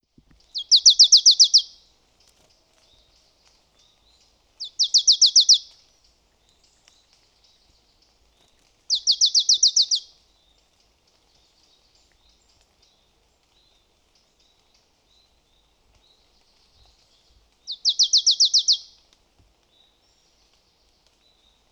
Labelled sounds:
Marsh Tit (Poecile palustris)
- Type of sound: song
- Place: Saint-Merd-de-Lapleau, Corrèze, Nouvelle-Aquitaine, France
- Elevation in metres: 550
- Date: 2020-08-16 08:30